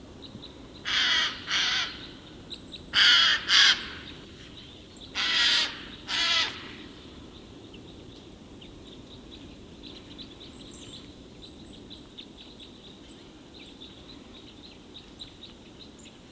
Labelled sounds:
Eurasian Jay (Garrulus glandarius)
- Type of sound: call